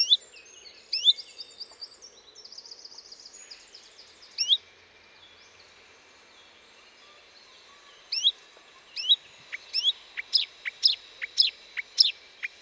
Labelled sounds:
Marsh Warbler (Acrocephalus palustris)
- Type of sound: song